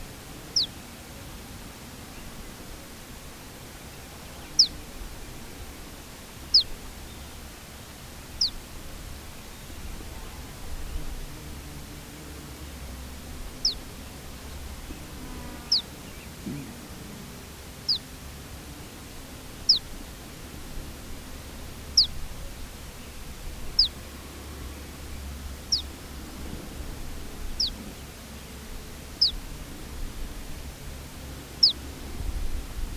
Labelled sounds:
Rufous-collared Sparrow (Zonotrichia capensis)
- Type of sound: call